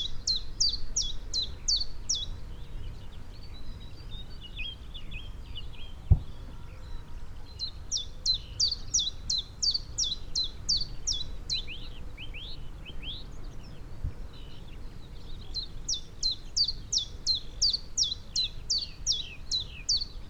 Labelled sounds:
Common Chiffchaff (Phylloscopus collybita)
- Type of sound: song